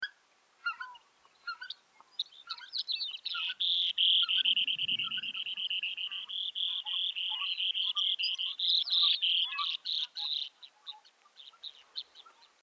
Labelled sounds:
Spoon-billed Sandpiper (Calidris pygmaea)
- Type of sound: call
- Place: Chukotka, Meinopilgino, Russian Federation
- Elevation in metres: 30
- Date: 2009-06-03 14:00